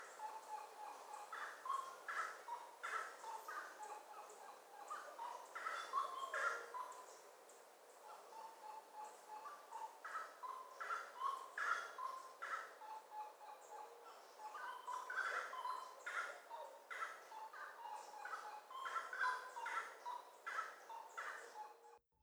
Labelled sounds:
Grey-cowled Wood Rail (Aramides cajaneus)
- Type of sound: song
- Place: Santa Ana, Provincia de San José (United World College Costa Rica), Costa Rica
- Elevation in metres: 900
- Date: 2016-12-09 07:00
- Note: Edited with Audacity. Longer, unedited .wav file available upon request